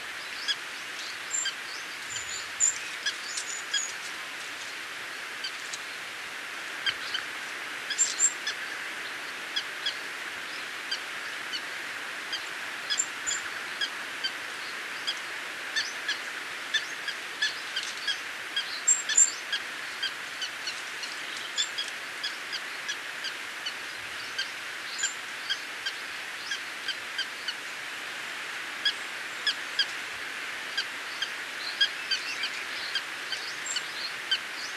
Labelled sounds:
Des Murs's Wiretail (Sylviorthorhynchus desmurii)
- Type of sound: call